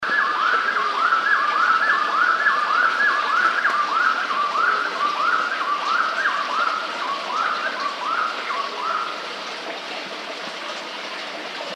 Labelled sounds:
Gorgeted Wood Quail (Odontophorus strophium)
- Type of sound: song
- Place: RNA Reinita Cielo Azul, San Vicente de Chucuri, Santander, Colombia
- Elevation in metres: 1650
- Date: 2007-12-02 16:01
- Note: First few notes chopped off. Not seen